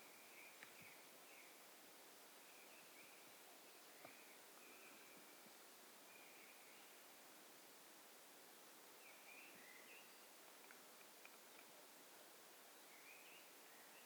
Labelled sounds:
Black Woodpecker (Dryocopus martius)